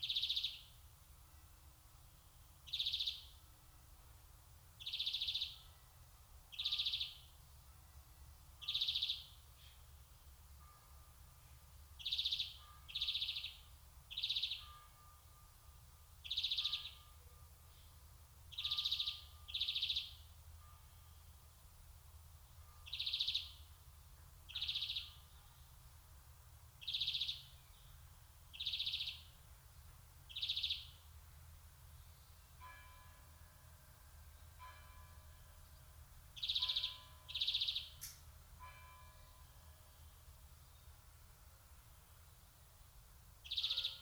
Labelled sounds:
European Greenfinch (Chloris chloris)
- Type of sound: song